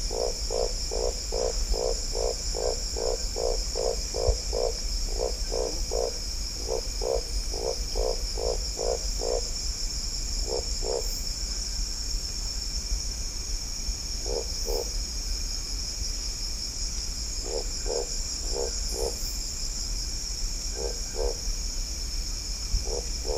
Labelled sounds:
Australian Boobook (Ninox boobook)
- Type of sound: song